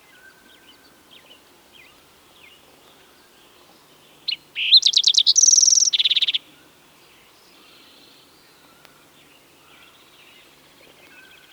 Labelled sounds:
Green-tailed Towhee (Pipilo chlorurus)
- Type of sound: song